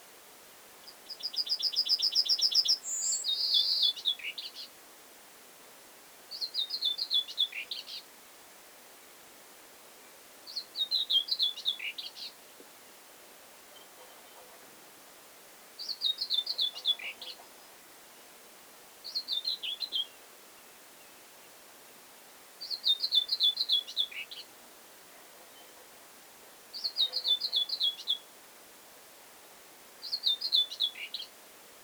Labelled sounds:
Common Whitethroat (Curruca communis)
- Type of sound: song